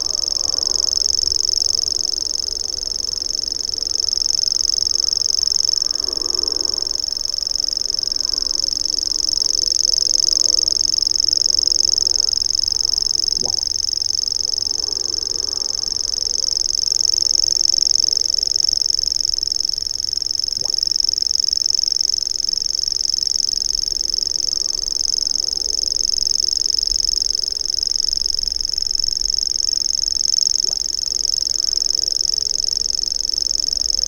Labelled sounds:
Common Grasshopper Warbler (Locustella naevia)
- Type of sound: song